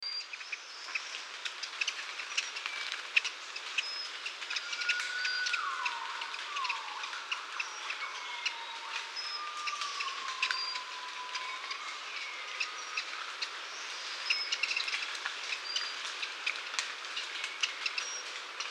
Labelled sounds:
Black-crowned Fulvetta (Schoeniparus klossi)
- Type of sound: call, calls of feeding flock
- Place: Giang Ly trail, lower Bidoup NP, Lâm Đồng, Vietnam
- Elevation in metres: 1500
- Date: 2017-02-07 07:04